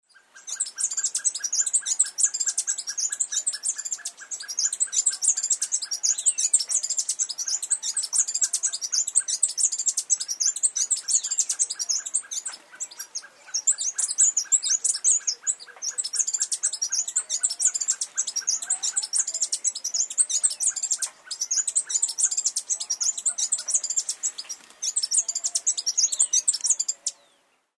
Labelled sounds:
Blue-backed Conebill (Conirostrum sitticolor)
- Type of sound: song
- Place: El Color de mi Rêves Glamping, Villamaría, Caldas, Colombia
- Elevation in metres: 2800
- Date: 2020-03-15 10:30